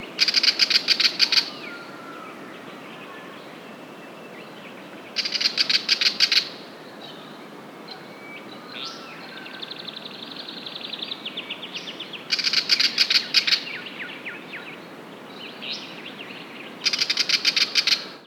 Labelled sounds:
Willie Wagtail (Rhipidura leucophrys)
- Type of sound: call
- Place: Terrick Terrick National Park, Victoria, Australia
- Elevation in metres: 150
- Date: 2008-12-31 05:42